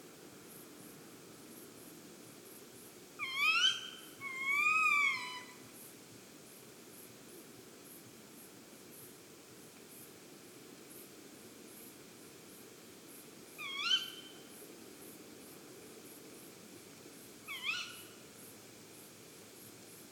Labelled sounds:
Tawny Owl (Strix aluco)
- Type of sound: call
- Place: Arrondissement de Nivelles (near Orp-Jauche), Brabant Wallon, Région Wallonne, Belgium
- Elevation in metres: 100
- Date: 2023-08-13 03:17